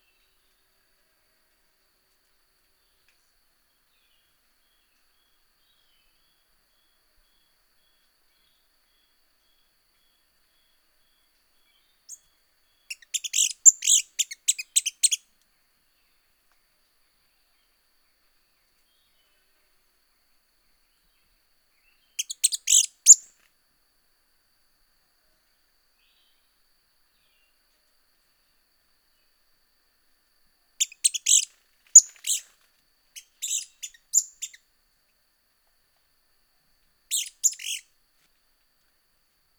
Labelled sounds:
Flavescent Flycatcher (Myiophobus flavicans)
- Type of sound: song?